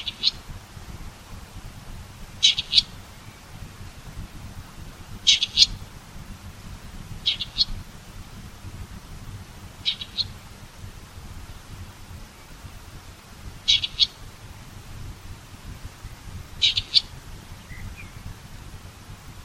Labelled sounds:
Grey Partridge (Perdix perdix)
- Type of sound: song